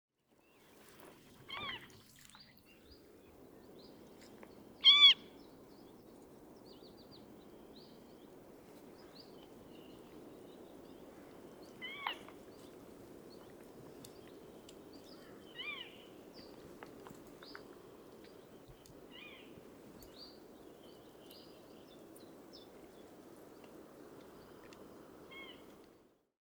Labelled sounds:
Western Marsh Harrier (Circus aeruginosus)
- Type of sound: call, flight call
- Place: Stange, Hedmark, Norway
- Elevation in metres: 150
- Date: 2019-05-13 11:24